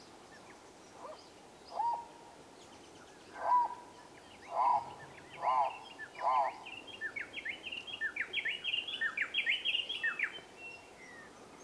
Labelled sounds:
Schalow's Turaco (Tauraco schalowi)
- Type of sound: song
- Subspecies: schalowi
- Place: Naibor Camp, Talek River, Mara, Narok County, Kenya
- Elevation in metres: 1500
- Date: 2020-08-05 07:22